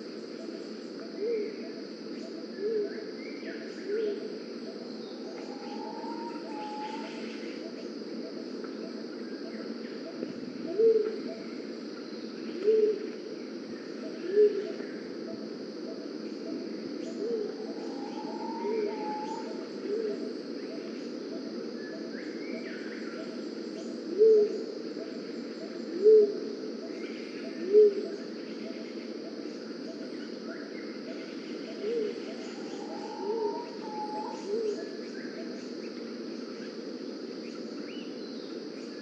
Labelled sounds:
Black-chinned Fruit Dove (Ptilinopus leclancheri)
- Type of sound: song